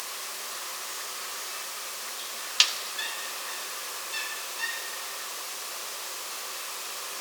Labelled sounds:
Eurasian Coot (Fulica atra)
- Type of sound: nocturnal flight call
- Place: Premià de Mar, Spain
- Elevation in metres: 0
- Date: 2021-04-06 01:00